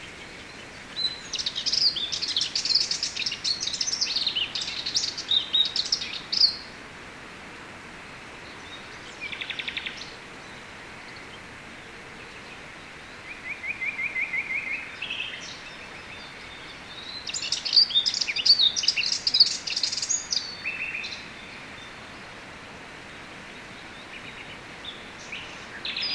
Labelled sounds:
Eastern Subalpine Warbler (Curruca cantillans)
- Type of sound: song
- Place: Forêt de Maures, Var, Provence-Alpes-Côte d'Azur, France
- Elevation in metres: 220
- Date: 2019-04-28 08:17
- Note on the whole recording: Sylvia clearly seen with reddish breast and a white moustache line, so it has to be Sylvia cantillans. I'm going to set it to that unless someone objects. It would be nice with an independent confirmation, though. Same individual as XC469697